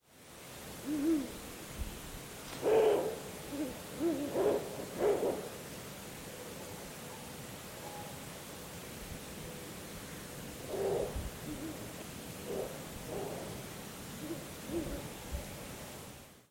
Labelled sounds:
Ural Owl (Strix uralensis)
- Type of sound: song
- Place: Laeva Parish, Tartu maakond, Estonia
- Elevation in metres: 50
- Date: 2016-02-16 20:00